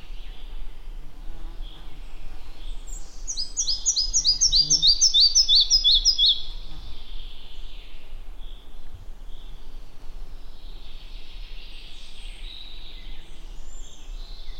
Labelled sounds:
Red-breasted Flycatcher (Ficedula parva)
- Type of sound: song